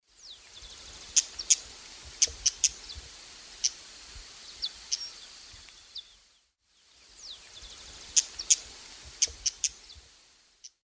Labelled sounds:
Chestnut-collared Swift (Streptoprocne rutila)
- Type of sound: flight call, flight calls
- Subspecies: brunnitorques
- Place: Napo: 'Cabañas San Isidro', 1-2 km SW Cosanga, Ecuador
- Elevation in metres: 2000